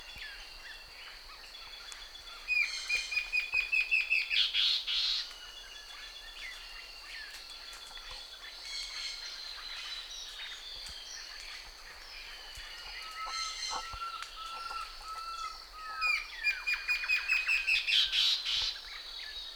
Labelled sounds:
Spix's Warbling Antbird (Hypocnemis striata)
- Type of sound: song
- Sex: male
- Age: adult
- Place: Canaã dos Carajás, State of Pará, Brazil
- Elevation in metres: 650
- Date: 2019-09-23 06:40